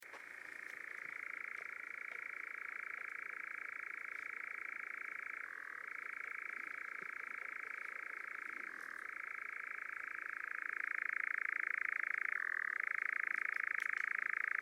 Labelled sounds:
European Nightjar (Caprimulgus europaeus)
- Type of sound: song
- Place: Goirle, Goirle, Noord-Brabant, Netherlands
- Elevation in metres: 20
- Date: 2019-06-23 22:30
- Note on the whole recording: 2 birds